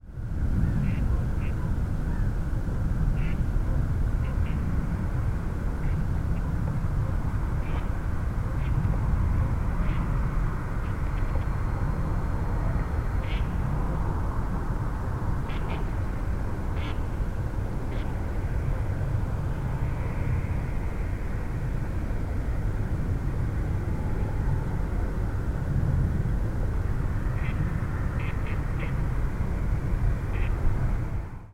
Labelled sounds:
Gadwall (Mareca strepera)
- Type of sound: nocturnal flight call
- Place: Arrondissement d'Orléans (near Chécy), Loiret, Centre-Val de Loire, France
- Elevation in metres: 110
- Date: 2024-03-16 21:00
- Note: Hi. Mareca strepera ?